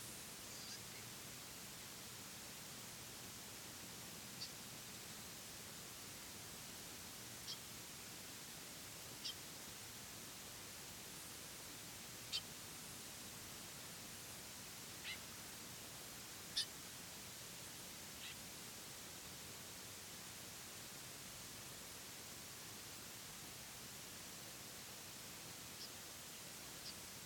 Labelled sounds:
Trumpeter Finch (Bucanetes githagineus)
- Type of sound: flight call, nocturnal flight call
- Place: Province de Boulemane, Fès-Meknès, Morocco
- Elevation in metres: 950
- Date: 2020-06-16 04:00